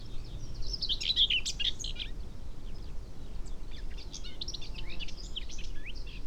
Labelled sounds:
Common Whitethroat (Curruca communis)
- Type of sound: song
- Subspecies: communis
- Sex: male
- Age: adult
- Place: Ryedale District, (near Helperthorpe), North Yorkshire, England, United Kingdom
- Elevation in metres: 80
- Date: 2020-07-14 07:47
- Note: Whitethroat song ... xlr SAS on tripod to MixPre3 ... not edited ... background noise